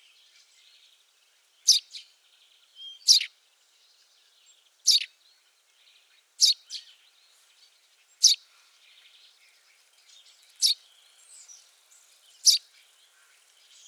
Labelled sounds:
Eurasian Tree Sparrow (Passer montanus)
- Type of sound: call